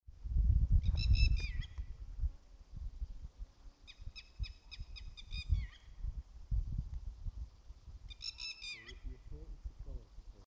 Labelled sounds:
Red-wattled Lapwing (Vanellus indicus)
- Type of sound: call, song
- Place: Tambon Hua Hin, Amphoe Hua Hin, Chang Wat Prachuap Khiri Khan, Thailand
- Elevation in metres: 10
- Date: 2017-07-12 10:14